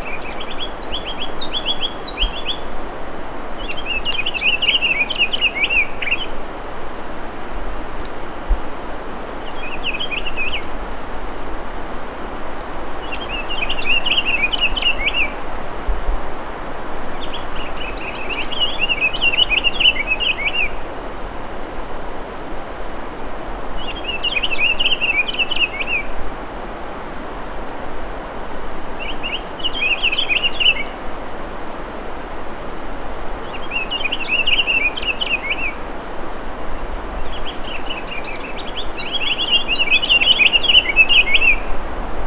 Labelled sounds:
Pine Grosbeak (Pinicola enucleator)
- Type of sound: song